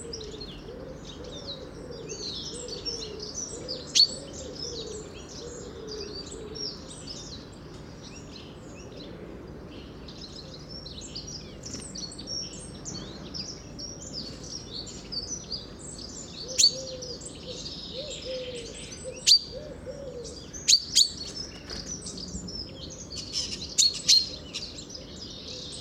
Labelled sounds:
Common Chaffinch (Fringilla coelebs)